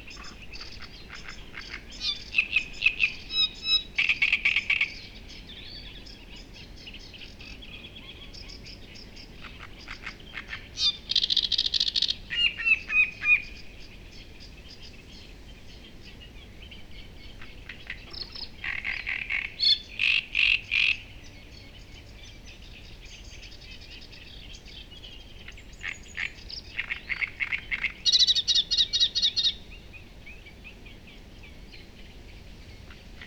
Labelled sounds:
Great Reed Warbler (Acrocephalus arundinaceus)
- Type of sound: song